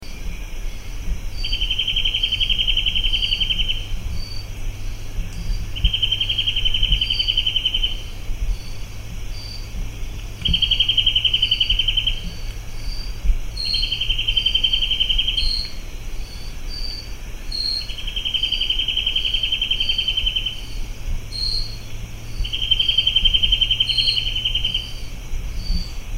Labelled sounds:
Trilling Gnatwren (Ramphocaenus melanurus)
- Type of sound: song
- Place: Porto Seguro, Bahia, Brazil
- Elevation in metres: 120
- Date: 2011-10-30 06:30
- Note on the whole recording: FNJV 29775 - Casa da Floresta